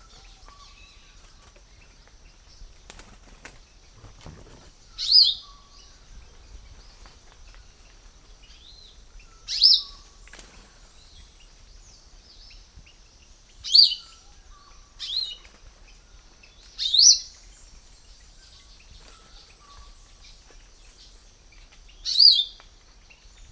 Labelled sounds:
Principe Seedeater (Crithagra rufobrunnea)
- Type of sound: call